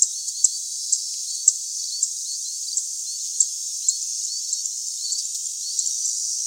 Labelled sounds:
Zitting Cisticola (Cisticola juncidis)
- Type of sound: call, flight call
- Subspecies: malaya
- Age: adult
- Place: Peninsular Malaysia (Sg Balang), Johor, Malaysia
- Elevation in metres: 0
- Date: 2022-11-27 08:30